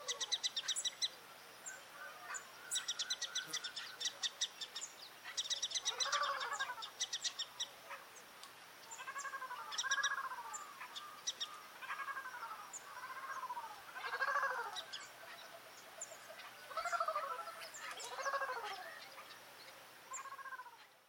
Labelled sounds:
Beautiful Sunbird (Cinnyris pulchellus)
- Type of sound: call
- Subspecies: pulchellus
- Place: Simal, Fatick, Senegal
- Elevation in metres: 5
- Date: 2016-01-02 08:00